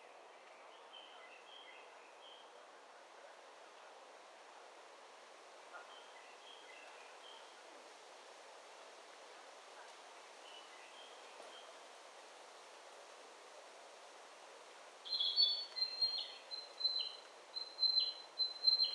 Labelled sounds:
Narcissus Flycatcher (Ficedula narcissina)
- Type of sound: song